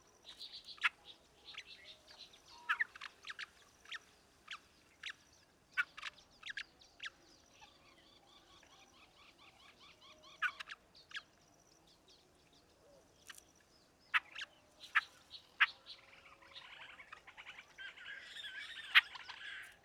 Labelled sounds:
Lesser Swamp Warbler (Acrocephalus gracilirostris)